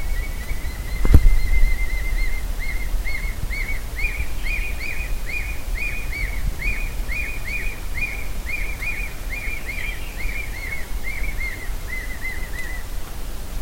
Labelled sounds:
Spotted Thick-knee (Burhinus capensis)
- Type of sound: call